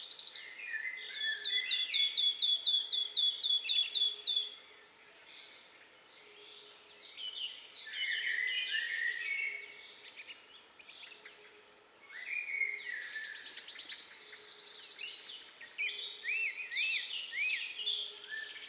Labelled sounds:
Wood Warbler (Phylloscopus sibilatrix)
- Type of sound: song